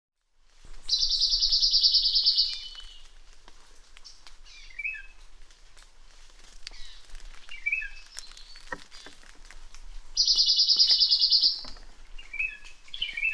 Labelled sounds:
Mangrove Vireo (Vireo pallens)
- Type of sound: song
- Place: PN Tikal, Petén, Guatemala
- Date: 2024-02-19 07:00